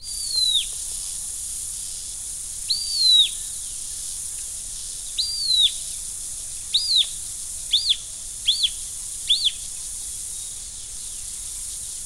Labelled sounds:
Stripe-backed Antbird (Myrmorchilus strigilatus)